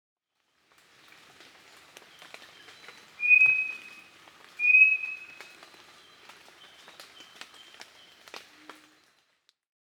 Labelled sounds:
Grey-headed Robin (Heteromyias cinereifrons)
- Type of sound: song
- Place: Mt Lewis, Atherton Tableland, Qld, Australia
- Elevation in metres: 1000
- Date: 2020-01-15 09:00